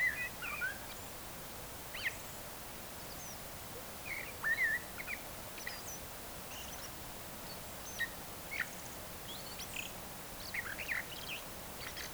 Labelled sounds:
Common Blackbird (Turdus merula)